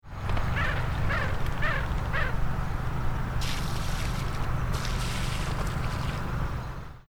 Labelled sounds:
Bufflehead (Bucephala albeola)
- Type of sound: alarm call
- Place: Moraga, Contra Costa County, California, United States
- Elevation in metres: 150
- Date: 2015-12-06 08:30
- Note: Call given after being flushed. Flew to join small flock. Moraga golf course pond